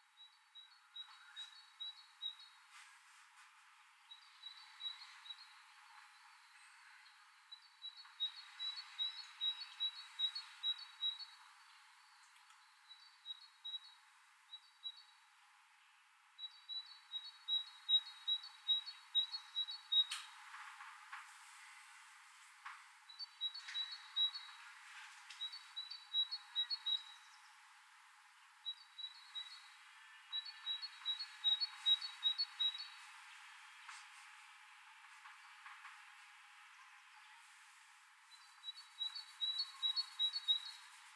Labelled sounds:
Great Tit (Parus major)
- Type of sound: call